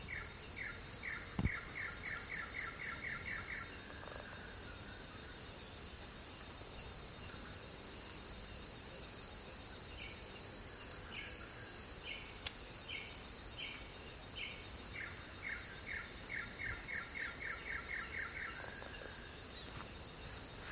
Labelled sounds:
White-winged Swamp Warbler (Bradypterus carpalis)
- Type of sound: song
- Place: Bigodi Swamp, southeast of Kibale NP, Bunyoro, Uganda
- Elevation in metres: 1200
- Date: 2023-07-03 08:30